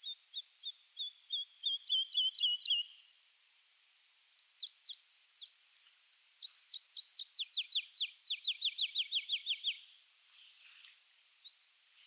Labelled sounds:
Woodlark (Lullula arborea)